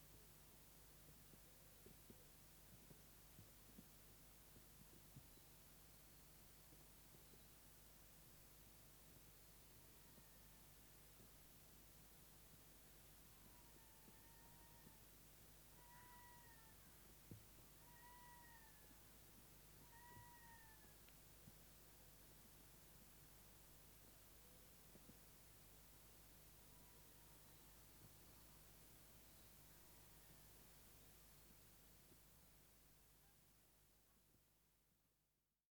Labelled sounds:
Red-throated Loon (Gavia stellata)
- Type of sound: call